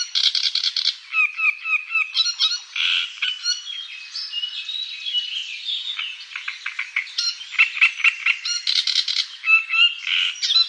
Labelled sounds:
Great Reed Warbler (Acrocephalus arundinaceus)
- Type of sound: song